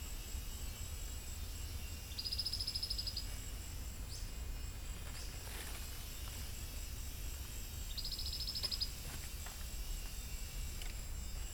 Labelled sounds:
Blue-crowned Manakin (Lepidothrix coronata)
- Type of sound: song